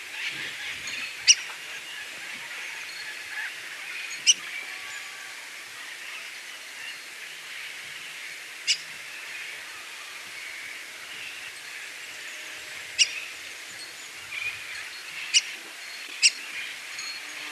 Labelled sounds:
Diuca Finch (Diuca diuca)